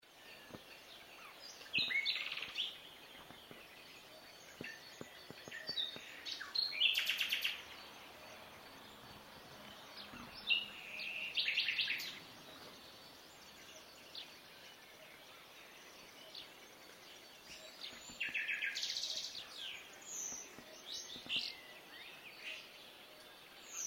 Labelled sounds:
Common Nightingale (Luscinia megarhynchos)
- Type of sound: song
- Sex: male
- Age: adult
- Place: Sierra de Béjar (near Navalmoral), Salamanca, Castilla y León, Spain
- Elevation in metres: 900
- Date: 2021-05-10 07:30
- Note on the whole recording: La grabación se ha ce en una zona a las afueras de un pueblo poco poblado. Son las 7,30 h de la mañana, es una zona de arbolado denso de frutales y vegetación silvestre mezclados. El día está nublado y temperatura de unos 5ºC, todo apunta a que lloverá a lo largo de la mañana. Se escucha de fondo algunos sonidos que no consigo identificar, además de un Cuco (Cuculus canorus), posibles Estornino negro (Sturnus unicolor) y Gallina doméstica